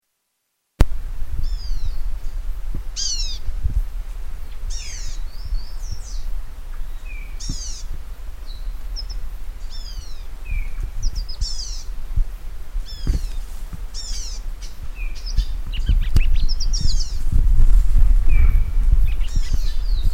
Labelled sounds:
Tropical Gnatcatcher (Polioptila plumbea)
- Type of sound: call
- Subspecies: atricapilla
- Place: Brazil Palmeiras, Chapada Diamantina, Bahia., Brazil
- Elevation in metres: 750
- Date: 2010-02-09 10:30